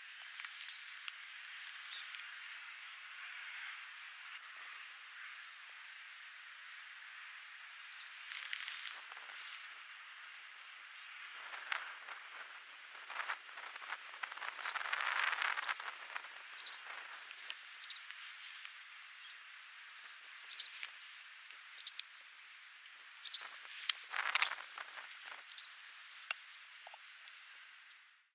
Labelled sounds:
Western Yellow Wagtail (Motacilla flava)
- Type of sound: call